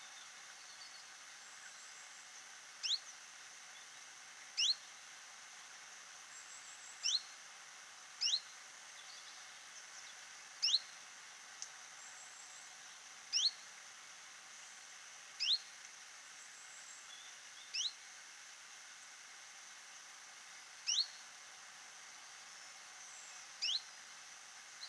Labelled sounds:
Common Chiffchaff (Phylloscopus collybita)
- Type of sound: call
- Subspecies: collybita
- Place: Coddstown, Wexford, County Wexford, Ireland
- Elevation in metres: 0
- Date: 2024-02-07 17:00
- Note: Several nice calls of a wintering bird